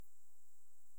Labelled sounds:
Dark Bush-cricket (Pholidoptera griseoaptera)
- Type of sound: calling song
- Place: Vaals, Vijlen, Groenenweg, Netherlands
- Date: 2017-09-16 00:00